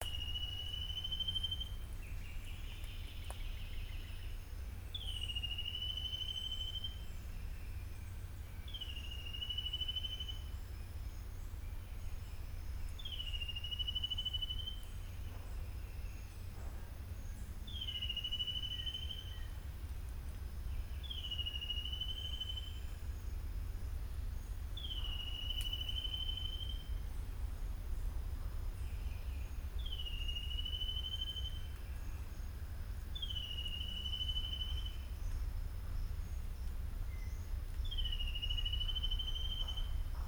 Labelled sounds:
Trilling Gnatwren (Ramphocaenus melanurus)
- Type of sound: song
- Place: Pipeline Road, Soberania National Park, Panama
- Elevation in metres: 70
- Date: 2017-03-21 07:07